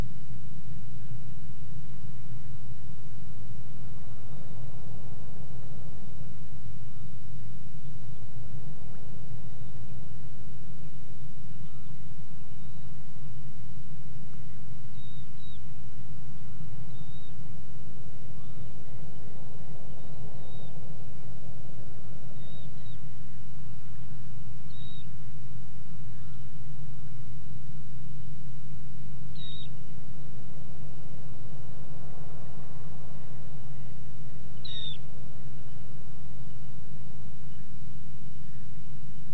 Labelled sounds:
Dunlin (Calidris alpina)
- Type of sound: nocturnal flight call
- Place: Tacumshane, Wexford, County Wexford, Ireland
- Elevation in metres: 0
- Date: 2022-06-01 02:00